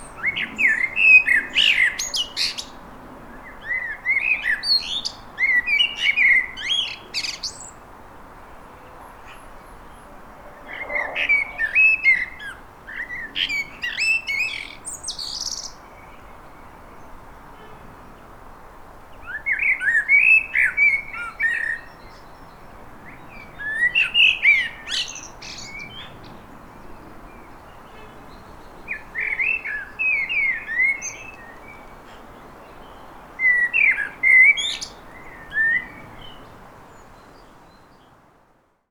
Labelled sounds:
Common Blackbird (Turdus merula)
- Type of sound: song